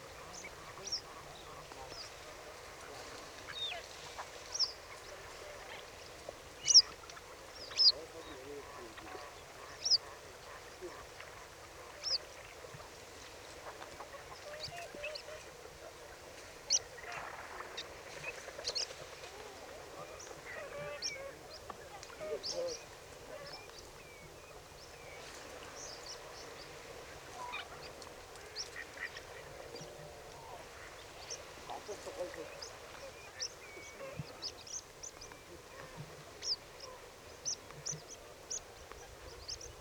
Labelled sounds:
Western Yellow Wagtail (Motacilla flava)
- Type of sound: flight call